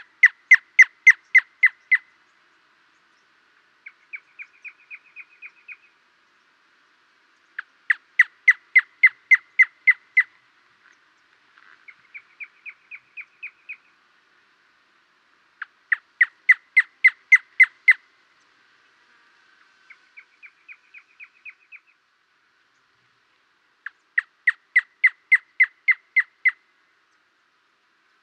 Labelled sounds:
Sandy Gallito (Teledromas fuscus)
- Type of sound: song